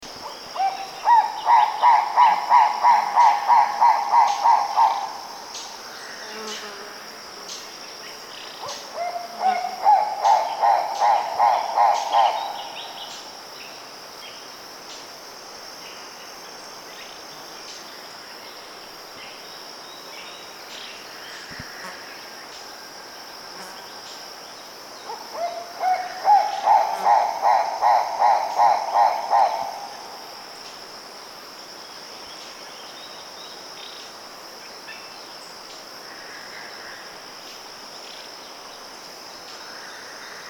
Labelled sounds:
Livingstone's Turaco (Tauraco livingstonii)
- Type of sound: song
- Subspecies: reichenowi
- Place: Vicongwa Camp area, Udzungwa NP, Iringa Region, Tanzania
- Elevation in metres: 1360
- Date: 2017-10-07 16:14